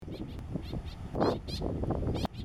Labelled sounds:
White-breasted Woodswallow (Artamus leucorynchus)
- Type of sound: begging call
- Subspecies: amydrus
- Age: juvenile
- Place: Nusa Dua golf, Badung, Bali, Indonesia
- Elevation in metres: 10
- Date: 2014-09-28 15:00
- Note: intervals shortened ; from video record without wind protection